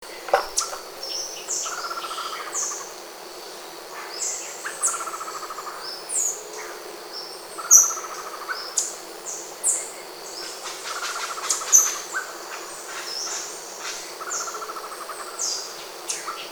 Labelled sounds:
Yellow-backed Tanager (Hemithraupis flavicollis)
- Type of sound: call
- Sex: male
- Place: Caravelas, Bahia, Brazil
- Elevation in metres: 30
- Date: 2017-04-22 07:00
- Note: FCF2068 - Fonoteca Casa da Floresta